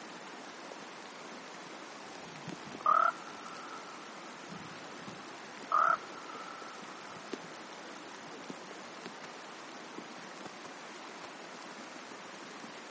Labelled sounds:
Northern Raven (Corvus corax)
- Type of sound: call